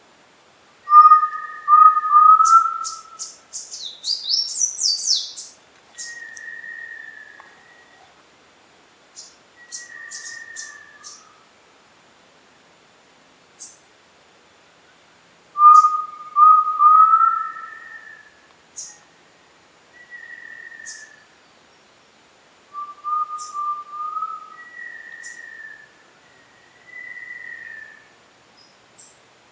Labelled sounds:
Undulated Tinamou (Crypturellus undulatus)
- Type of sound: song
- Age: adult
- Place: Goiânia, Goiás, Fazenda Lageado, Brazil
- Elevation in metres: 900
- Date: 2021-07-08 6:55